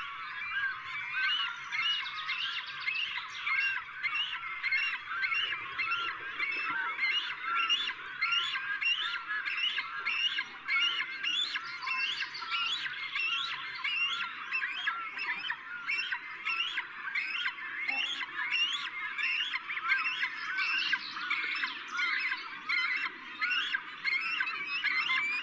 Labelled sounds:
Great Cormorant (Phalacrocorax carbo)